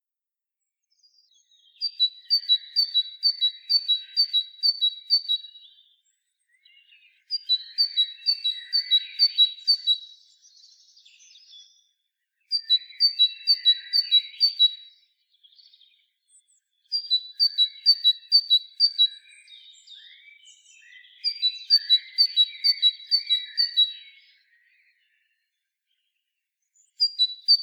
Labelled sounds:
Great Tit (Parus major)
- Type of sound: song
- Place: Essen-Werden, Ruhrgebiet, Nordrhein-Westfalen, Germany
- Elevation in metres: 90
- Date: 2016-03-26 05:08